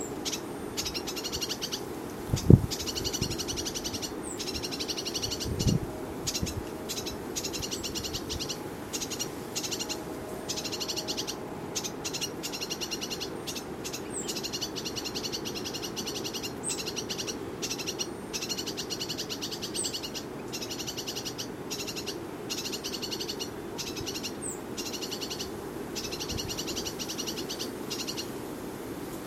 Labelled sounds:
Grey Sunbird (Cyanomitra veroxii)
- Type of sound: alarm call
- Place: Nahoon Nature Reserve, South Africa
- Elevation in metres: 10
- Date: 2015-06-02 09:30
- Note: Alarm call given from the canopy of forest